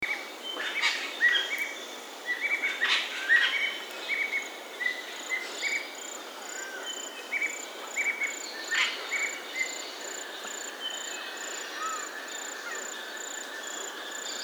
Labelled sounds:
Lesser Necklaced Laughingthrush (Garrulax monileger)
- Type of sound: call
- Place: Mishmi Hills, nr Tawarigaon (1), Arunachal Pradesh, India
- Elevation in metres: 900
- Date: 2013-04-13 09:45
- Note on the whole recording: Vocalisations from birds in a small feeding flock